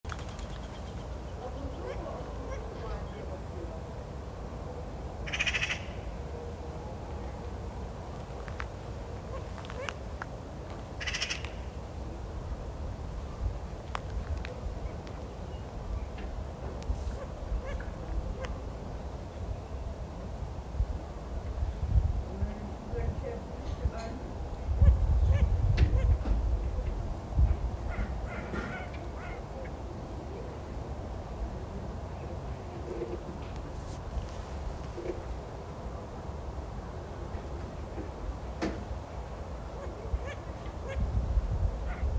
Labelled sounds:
Long-eared Owl (Asio otus)
- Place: Karagözler (near Eskişehir), Tepebaşı, Eskişehir, Turkey
- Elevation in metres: 800
- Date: 2023-05-03 20:00